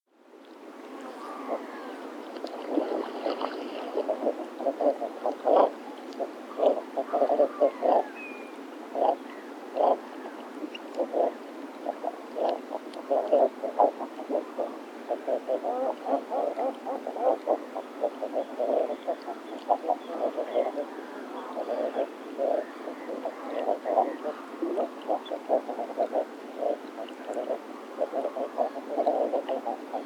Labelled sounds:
Common Eider (Somateria mollissima)
- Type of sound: call
- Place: Helmsand, Elpersbuettel, Dithmarschen, Germany
- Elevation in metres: 0
- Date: 2011-09-03